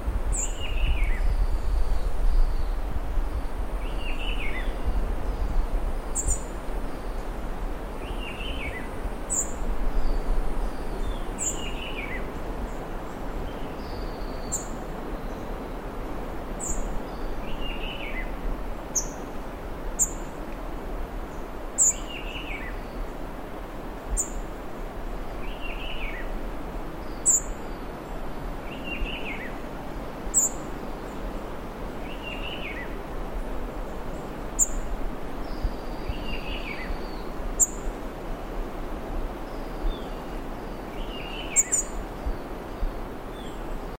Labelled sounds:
Vermilion Tanager (Calochaetes coccineus)
- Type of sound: call